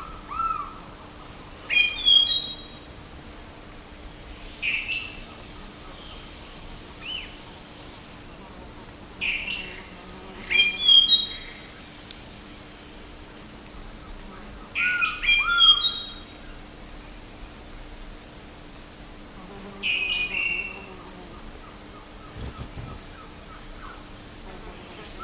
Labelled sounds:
Lawrence's Thrush (Turdus lawrencii)